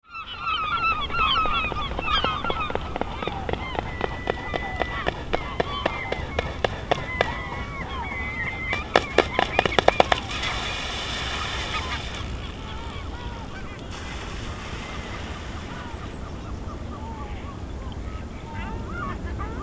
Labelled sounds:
Mute Swan (Cygnus olor)
- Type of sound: feather sounds produced in short flight and landing
- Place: Walthamstow Reservoirs, London, United Kingdom
- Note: One bird in short flight and landing as an other bird approaches and lands, the wings of which produce a faint buzzing sound